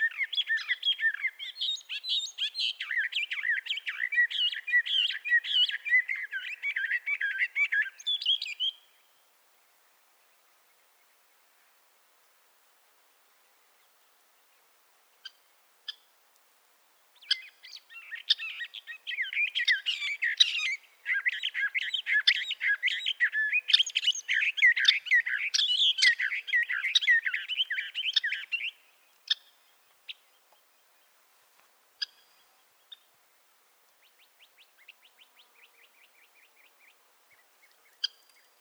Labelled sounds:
Bendire's Thrasher (Toxostoma bendirei)
- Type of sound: song